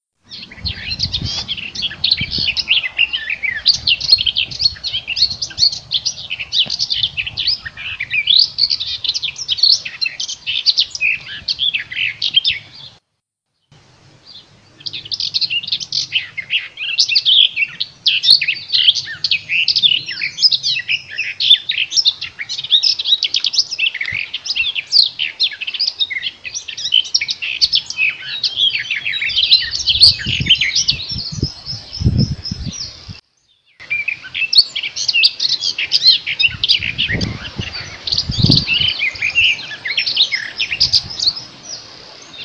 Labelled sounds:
Garden Warbler (Sylvia borin)
- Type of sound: song
- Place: Arrondissement Ieper (near Ypres), West Flanders, Flanders, Belgium
- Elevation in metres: 60
- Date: 2017-04-30 10:00